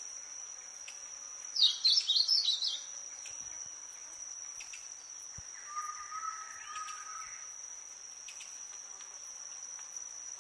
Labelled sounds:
Blackish-blue Seedeater (Amaurospiza moesta)
- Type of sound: song